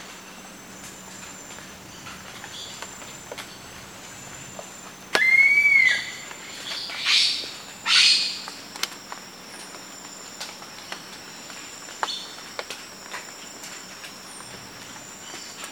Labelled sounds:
Plumbeous Hawk (Cryptoleucopteryx plumbea)